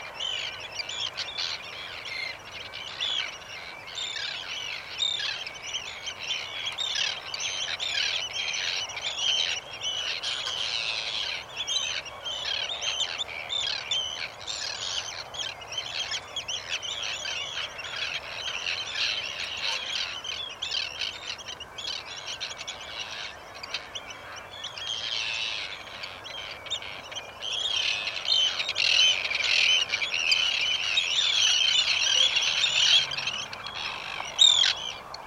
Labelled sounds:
Arctic Tern (Sterna paradisaea)
- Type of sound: call, flight call
- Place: Straumsbukta, Norway
- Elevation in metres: 20
- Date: 2014-05-22 06:00